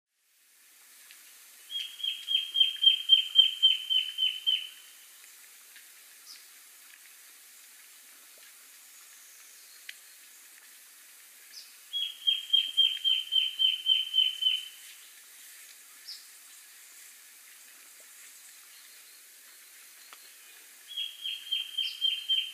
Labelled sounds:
Zeledon's Antbird (Percnostola zeledoni)
- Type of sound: song
- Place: Reserva Las Tangaras, Mindo, Pichincha, Ecuador
- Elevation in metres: 1400
- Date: 2013-12-06 08:04